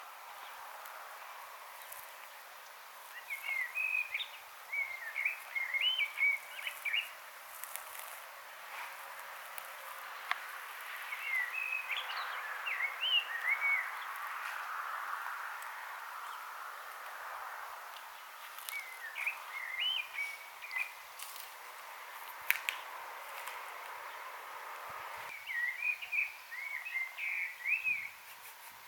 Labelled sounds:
Common Blackbird (Turdus merula)
- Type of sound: subsong
- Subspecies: merula
- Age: adult
- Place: Khirbet al-Mukhayyat, Faisaliah Sub-District, Madaba Governorate, Jordan
- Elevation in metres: 700
- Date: 2022-04-15 11:30
- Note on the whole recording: Single individual calling while perched on small bushes